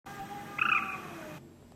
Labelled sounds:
Common Moorhen (Gallinula chloropus)
- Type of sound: nocturnal flight call
- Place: Arrondissement de Langon (near Mongauzy), Gironde, Nouvelle-Aquitaine, France
- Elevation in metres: 40
- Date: 2023-03-22 03:00